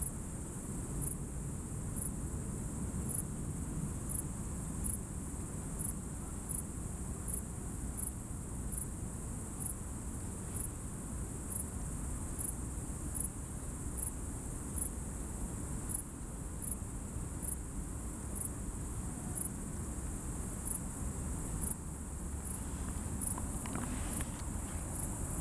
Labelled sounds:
Dark Bush-cricket (Pholidoptera griseoaptera)
- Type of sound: calling song